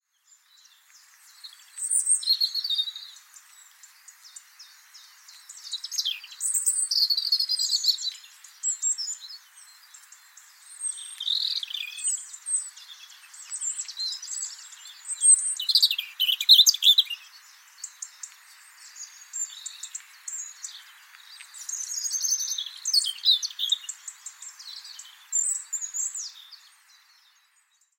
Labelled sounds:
European Robin (Erithacus rubecula)
- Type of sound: song
- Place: Heiligenberg (Heidelberg), Karlsruhe, Baden-Württemberg, Germany
- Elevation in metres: 440
- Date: 2021-03-30 07:44